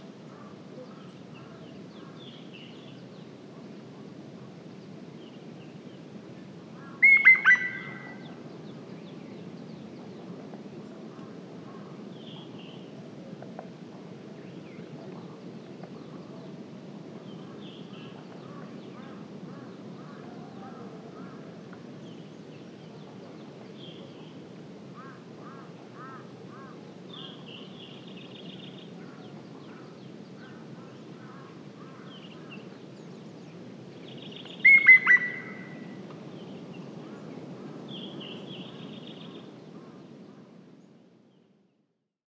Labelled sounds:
Scaly-bellied Woodpecker (Picus squamatus)
- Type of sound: song